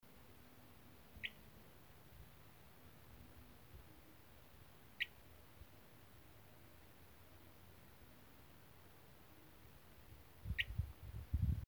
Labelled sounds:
White-tailed Shrike-Tyrant (Agriornis albicauda)
- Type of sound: song
- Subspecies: pollens
- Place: Andes (near Llacao), Cuenca, Azuay, Ecuador
- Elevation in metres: 2500
- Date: 2019-10-11 10:00